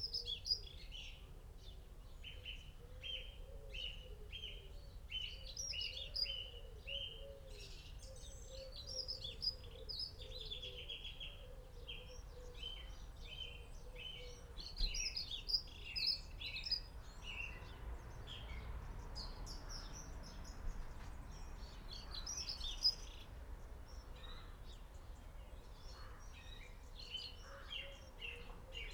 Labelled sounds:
Dunnock (Prunella modularis)